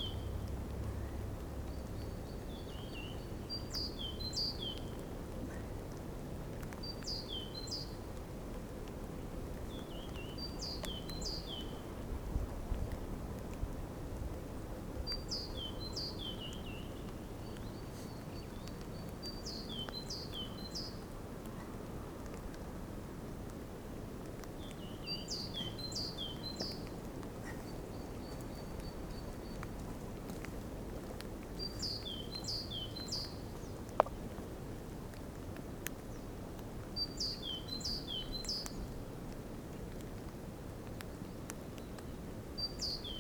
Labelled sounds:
Great Tit (Parus major)
- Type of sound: song